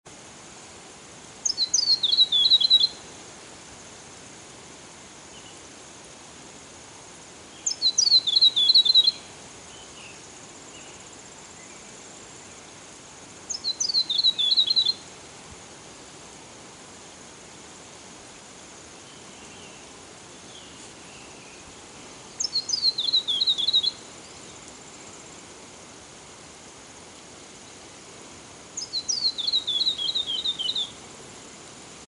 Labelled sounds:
Tomtit (Petroica macrocephala)
- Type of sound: song
- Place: Manapouri, Southland District, Southland, New Zealand
- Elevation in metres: 200
- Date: 2018-07-07 10:15
- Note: Male on territory by the river. High-pass filter applied